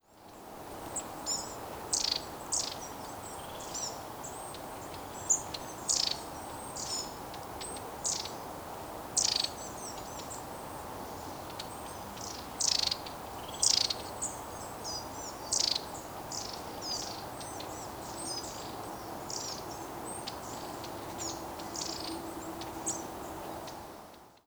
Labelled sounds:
Long-tailed Tit (Aegithalos caudatus)
- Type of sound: call
- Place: Gemeinde Bürserberg (near Bürserberg), Bludenz District, Vorarlberg, Austria
- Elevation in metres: 1000
- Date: 2022-11-23 12:00